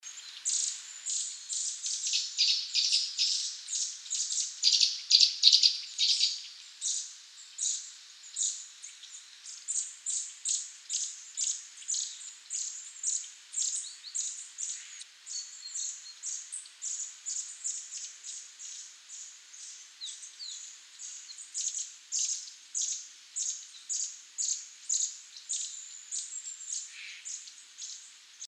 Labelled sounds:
Eurasian Nuthatch (Sitta europaea)
- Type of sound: alarm call
- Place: Ambt Delden, Hof van Twente, Overijssel, Netherlands
- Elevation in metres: 20
- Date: 2012-11-19 12:30